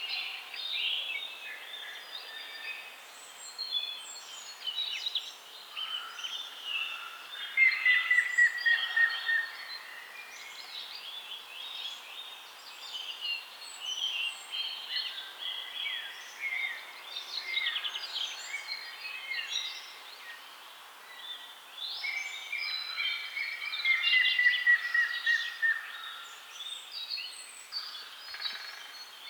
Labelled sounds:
Grey-headed Woodpecker (Picus canus)
- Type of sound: song